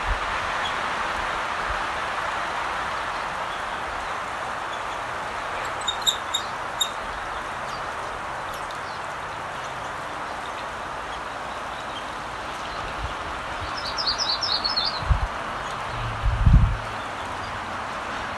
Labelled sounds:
Red Crossbill (Loxia curvirostra)
- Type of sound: call
- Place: Heber, Navajo County, Arizona, United States
- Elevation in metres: 2000
- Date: 2018-06-07 08:00